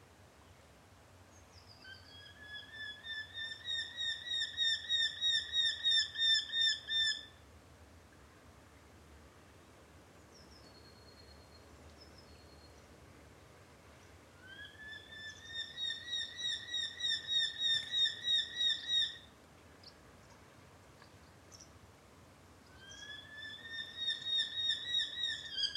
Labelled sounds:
Eurasian Hobby (Falco subbuteo)